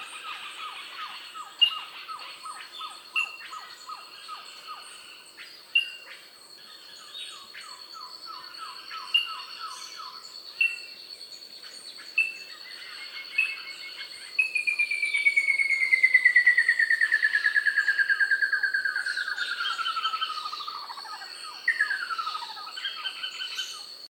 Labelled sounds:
Slaty Bristlefront (Merulaxis ater)